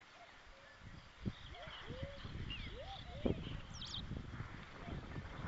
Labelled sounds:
Common Cuckoo (Cuculus canorus)
- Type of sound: call
- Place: Poretskiy rayon, Chuvashia, Russian Federation
- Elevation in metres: 80
- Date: 2013-06-08 20:30